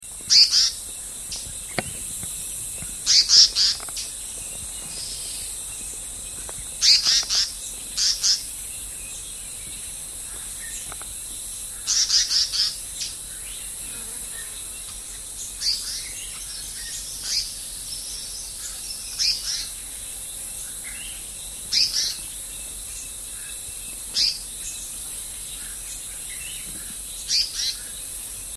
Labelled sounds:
African Paradise Flycatcher (Terpsiphone viridis)
- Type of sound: Call
- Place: Ndundulu, Udzungwa Mts, Iringa Region, Tanzania
- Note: Call type2